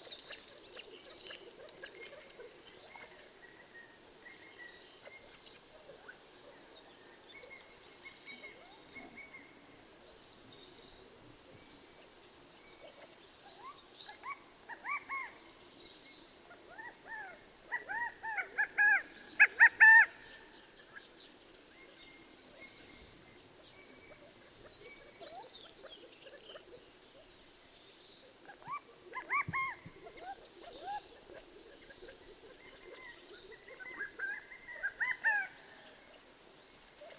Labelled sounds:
California Quail (Callipepla californica)